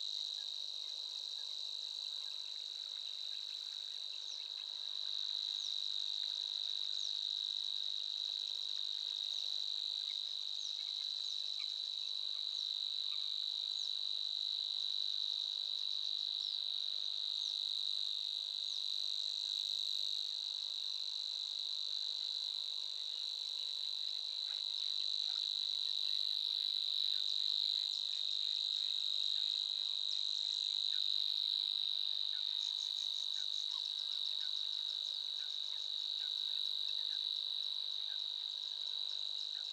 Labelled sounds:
Savi's Warbler (Locustella luscinioides)
- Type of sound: song